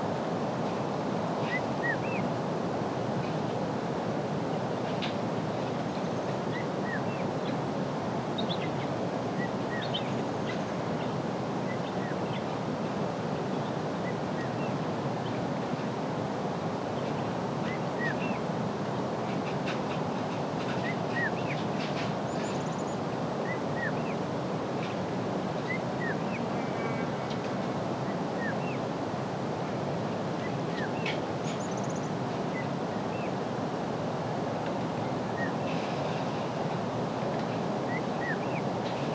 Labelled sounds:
Black-headed Shrike-babbler (Pteruthius rufiventer)
- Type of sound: song